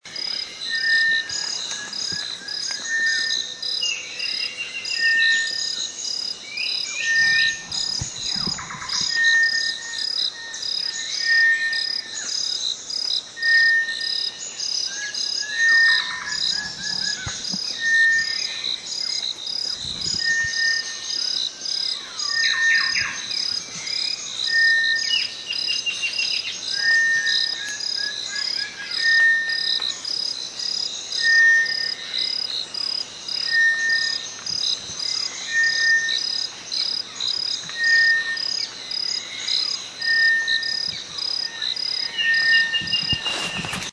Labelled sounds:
Cinereous Tinamou (Crypturellus cinereus)
- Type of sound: song
- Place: Novo Progresso, state of Pará, Brazil
- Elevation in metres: 100
- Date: 2008-08-28 07:00
- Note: edge of land forest